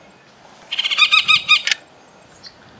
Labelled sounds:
Yellow-tufted Woodpecker (Melanerpes cruentatus)
- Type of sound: song
- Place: Araguaína, State of Tocantins Campus UFT, Brazil
- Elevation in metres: 260
- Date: 2019-07-18 11:51